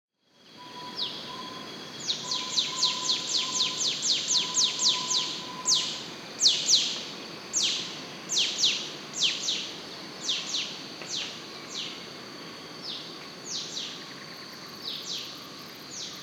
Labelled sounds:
Mountain Bulbul (Ixos mcclellandii)
- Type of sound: call
- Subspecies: peracensis
- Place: Fraser's Hill, Pahang, Malaysia
- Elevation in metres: 1200
- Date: 2019-09-12 09:00